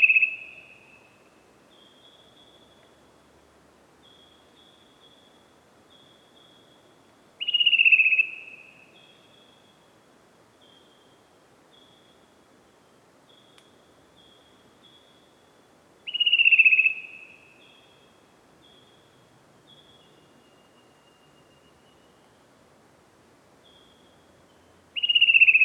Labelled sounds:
Fan-tailed Cuckoo (Cacomantis flabelliformis)
- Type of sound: song